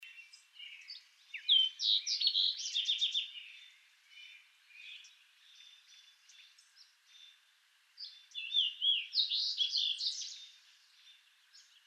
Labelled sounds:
Slate-colored Fox Sparrow (Passerella schistacea)
- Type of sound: song
- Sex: male
- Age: adult
- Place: Lower Penstemon CG, South Hills, Idaho, United States
- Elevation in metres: 2000
- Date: 2018-06-12 18:37
- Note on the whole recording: interval shortened at 0:19; not seen; subspecies ?, near localities for schistacea and swarthi (lumped by some, e.g., Unitt 2004)